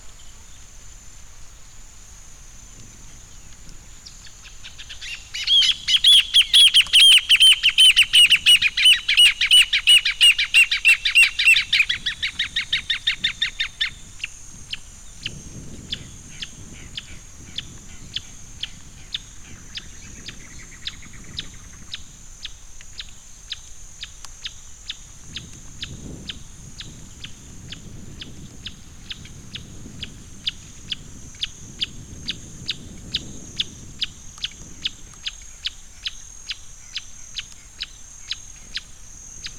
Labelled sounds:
Greater Thornbird (Phacellodomus ruber)
- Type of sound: duet, song
- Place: Pantanal, Pixaim area, Mato Grosso, Brazil
- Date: 2005-08-01 10:00
- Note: ID certainty 100%. (Archiv. tape 379 side B track 6 seq. A)